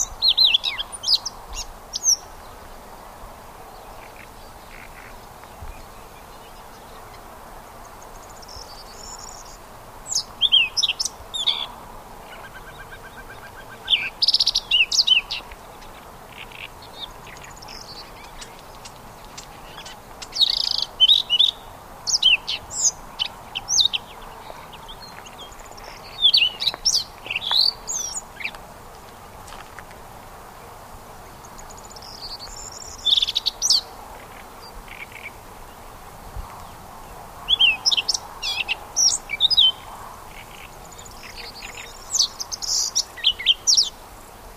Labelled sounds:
Rufous-tailed Scrub Robin (Cercotrichas galactotes)
- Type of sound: song